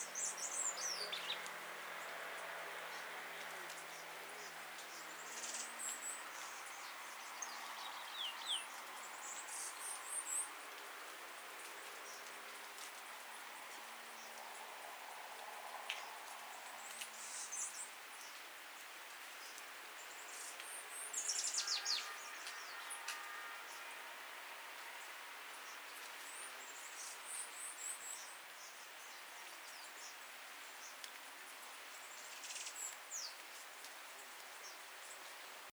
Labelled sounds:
Cuzco Brushfinch (Atlapetes canigenis)